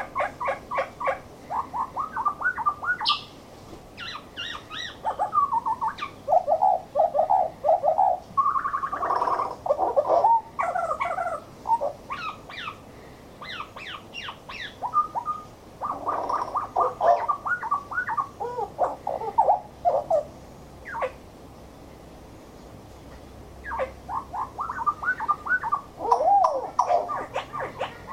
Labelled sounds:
Black Butcherbird (Melloria quoyi)